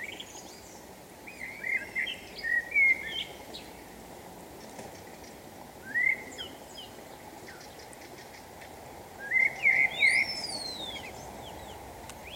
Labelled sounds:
Common Starling (Sturnus vulgaris)